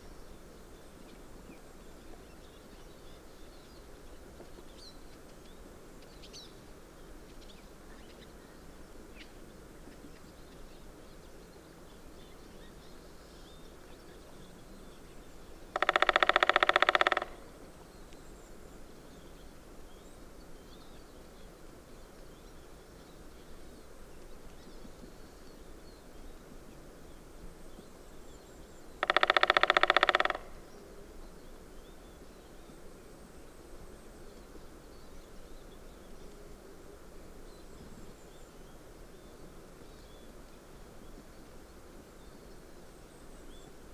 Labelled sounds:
Eurasian Three-toed Woodpecker (Picoides tridactylus)